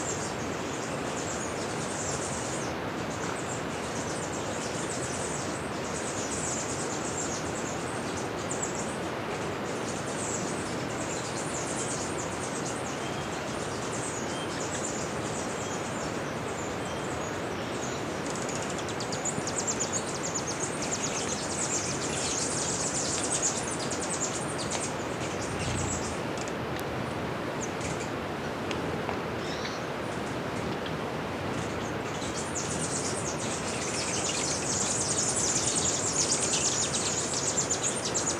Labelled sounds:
Tyrian Metaltail (Metallura tyrianthina)
- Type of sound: call